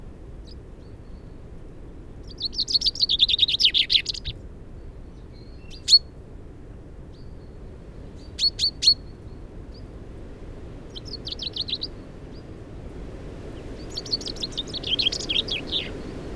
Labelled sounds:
Common Chaffinch (Fringilla coelebs)
- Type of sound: call, song
- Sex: male
- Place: Ryedale District (near West Lutton), North Yorkshire, England, United Kingdom
- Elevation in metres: 100
- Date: 2015-02-18 08:35
- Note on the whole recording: Chaffinch song ... not filtered ... parabolic ... windy